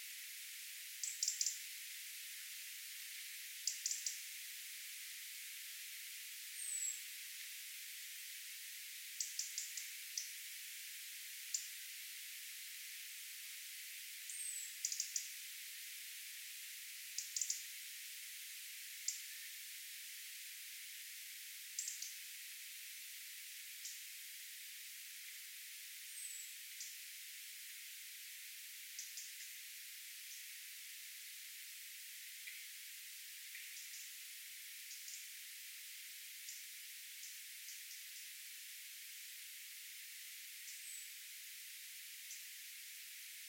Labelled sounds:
European Robin (Erithacus rubecula)